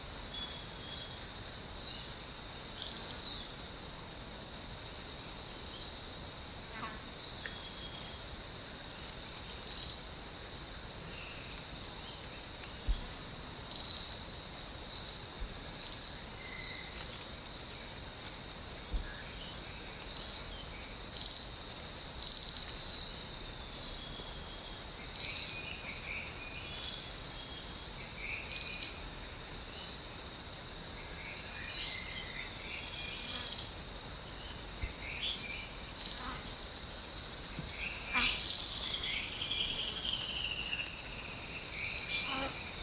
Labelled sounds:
Dusky-blue Flycatcher (Muscicapa comitata)
- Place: Bakoumba, Lekoko, Haut-Ogooue, Gabon
- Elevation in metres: 600
- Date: 2021-09-10 14:39